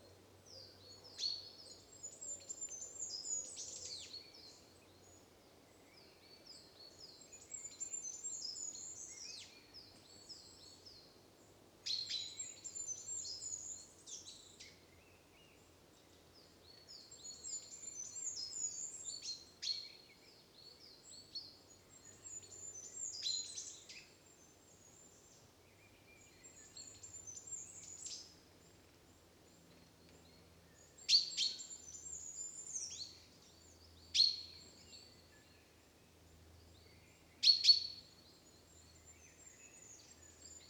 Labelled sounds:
Common Chaffinch (Fringilla coelebs)
- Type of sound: call